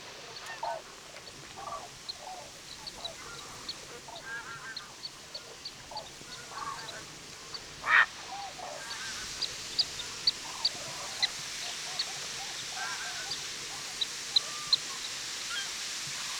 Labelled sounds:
Kentish Plover (Charadrius alexandrinus)
- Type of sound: flight call
- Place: Zereg, Khovd, Mongolia
- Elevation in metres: 1100
- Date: 2022-09-04 08:30